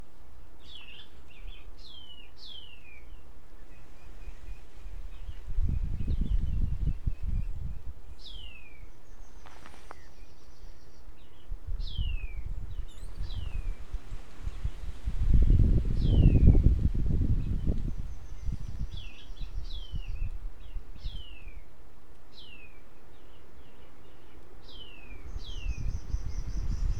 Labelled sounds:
Shining Bronze Cuckoo (Chrysococcyx lucidus)
- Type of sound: song
- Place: Wellington, Wellington City, Wellington, New Zealand
- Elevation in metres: 200
- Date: 2015-11-07 10:00